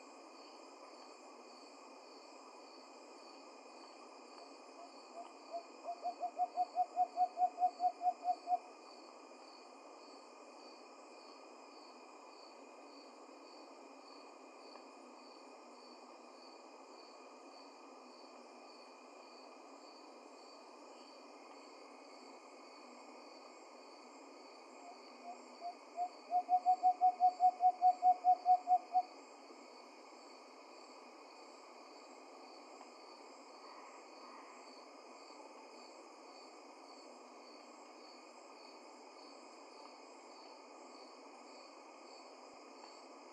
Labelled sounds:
Tawny-bellied Screech Owl (Megascops watsonii)